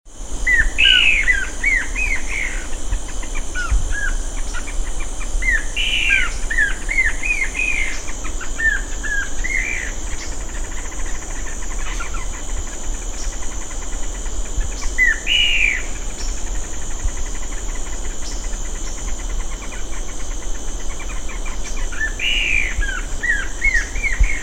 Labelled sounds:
Riparian Antbird (Cercomacroides fuscicauda)
- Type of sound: duet, song
- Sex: female, male
- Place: Amazonia Lodge, Alto Madre de Dios, Peru
- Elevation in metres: 550
- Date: 2009-06-23 15:00
- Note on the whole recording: Pair after playback